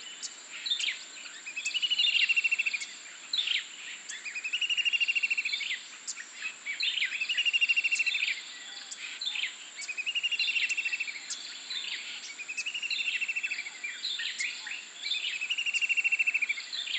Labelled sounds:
White-throated Kingfisher (Halcyon smyrnensis)
- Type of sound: song